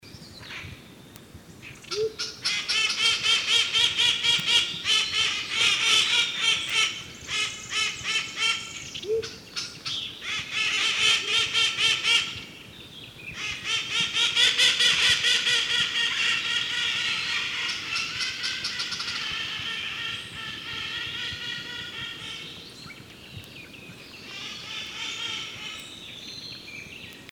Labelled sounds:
Red-masked Parakeet (Psittacara erythrogenys)
- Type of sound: call, flight call, calls, flight calls
- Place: Loja: Tambo Negro 10 km E Macará, Ecuador
- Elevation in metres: 650
- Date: 1991-02-04 8:50